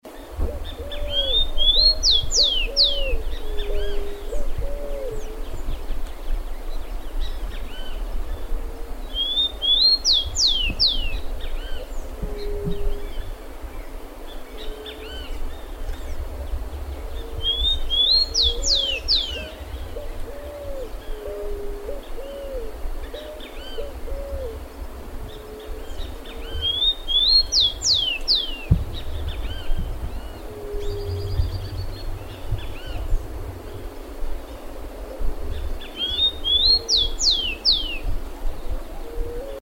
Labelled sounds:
Rufous-collared Sparrow (Zonotrichia capensis)
- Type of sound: song
- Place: Garça, São Paulo, Brazil
- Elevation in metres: 650
- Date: 2010-10-30 07:00